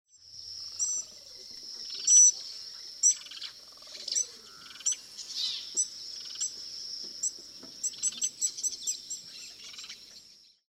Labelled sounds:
Blue-capped Cordon-bleu (Uraeginthus cyanocephalus)